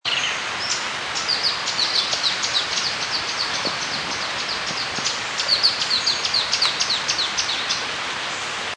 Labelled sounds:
Orange-bellied Antwren (Terenura sicki)
- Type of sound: call, song
- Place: Estação Ecológica de Murici, Alagoas, Brazil
- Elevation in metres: 450
- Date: 2003-09-06 08:00
- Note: in a mixed flock, in canopy